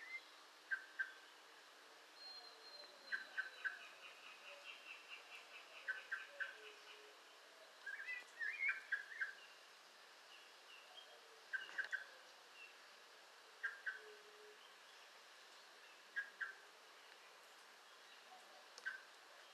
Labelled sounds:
Rufous-backed Thrush (Turdus rufopalliatus)